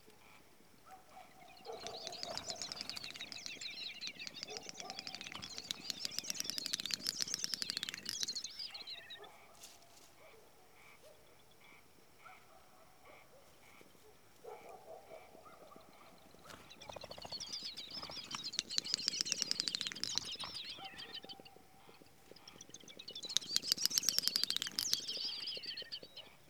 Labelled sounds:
Great Snipe (Gallinago media)